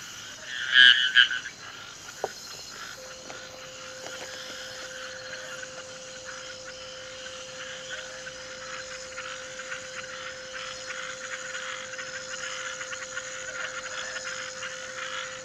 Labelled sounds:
Dendropsophus marmoratus